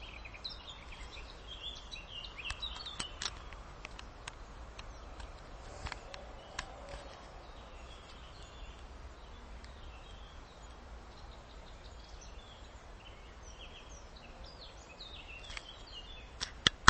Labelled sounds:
Eurasian Blackcap (Sylvia atricapilla)
- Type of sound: song
- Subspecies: atricapilla
- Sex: male
- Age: adult
- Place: Kęty - wał przeciwpowodziowy (near Kęty), Powiat oświęcimski, Małopolskie, Poland
- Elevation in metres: 280
- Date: 2021-04-30 18:40